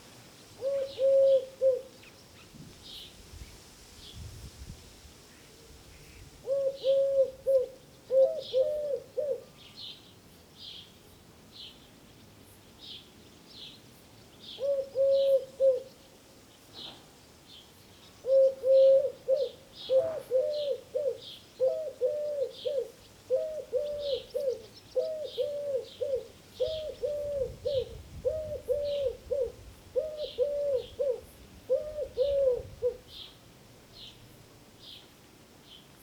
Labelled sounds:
Eurasian Collared Dove (Streptopelia decaocto)
- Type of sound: song
- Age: adult
- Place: Gmina Krzemieniewo (near Bojanice), leszczyński, Wielkopolskie, Poland
- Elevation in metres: 100
- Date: 2021-08-10 08:06
- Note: Small old orchard at the edge of the village. Probably male. Recorder Zoom H5 + Sennheiser MKE600. No edit